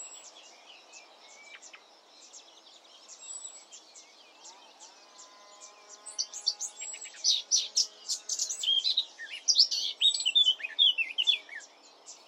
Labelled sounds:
Eurasian Blackcap (Sylvia atricapilla)
- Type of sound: song